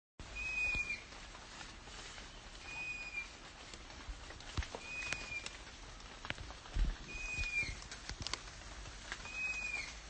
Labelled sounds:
Rufous-crowned Antpitta (Pittasoma rufopileatum)
- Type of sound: song
- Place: Finca Mashpi Shungo, Pichincha, Ecuador
- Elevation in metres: 550
- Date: 2017-07-07 07:30